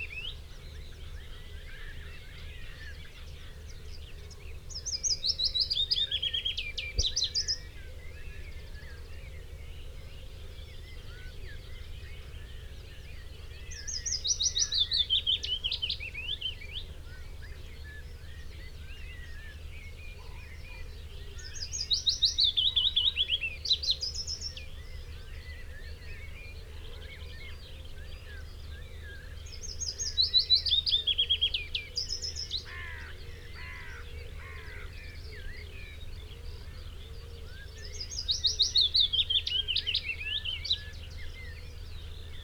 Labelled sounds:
Willow Warbler (Phylloscopus trochilus)
- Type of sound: song